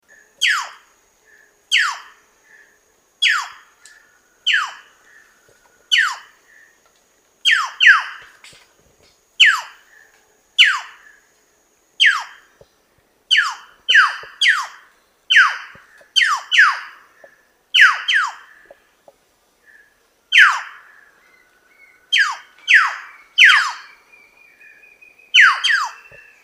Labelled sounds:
Azure-naped Jay (Cyanocorax heilprini)
- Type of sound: call
- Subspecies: heilprini
- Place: Junglaven Lodge, Amazonas, Venezuela
- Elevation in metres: 120
- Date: 2009-03-08